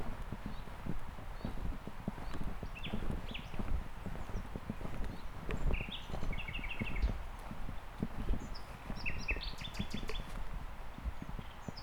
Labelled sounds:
Common Nightingale (Luscinia megarhynchos)
- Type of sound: song
- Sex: male
- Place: Kvarnbo, Hågaån, Uppsala, Uppland, Sweden
- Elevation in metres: 10
- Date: 2021-05-16 17:00